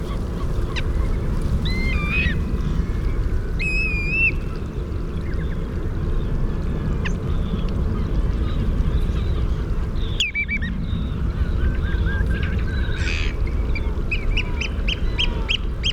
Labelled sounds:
Grey Plover (Pluvialis squatarola)
- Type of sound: call, flight call
- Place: Suffolk Coastal District, Suffolk, England, United Kingdom
- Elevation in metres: 0
- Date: 2003-08-23 06:15
- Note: Grey Plover call ... RSPB Havergate Island ... Cuckolds lagoon ... not filtered ... fixed parabolic ... background noise ... taken from extended recording